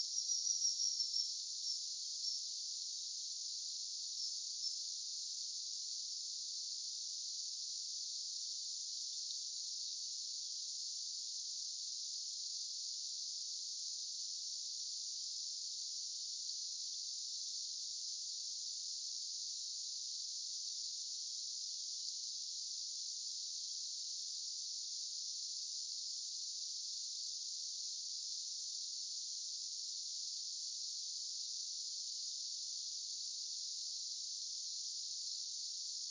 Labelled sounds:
Common Kingfisher (Alcedo atthis)
- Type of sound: call